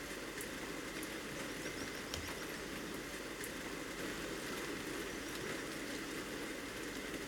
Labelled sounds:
Common Sandpiper (Actitis hypoleucos)
- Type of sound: nocturnal flight call
- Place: Plaça Vila VNG - Catalunya, Spain
- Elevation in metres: 20
- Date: 2020-04-21 00:57